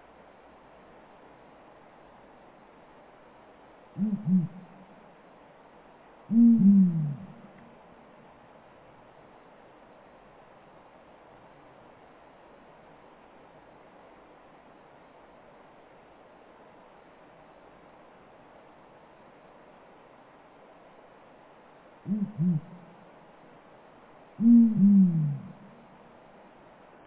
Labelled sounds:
Blakiston's Fish Owl (Bubo blakistoni)
- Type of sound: duet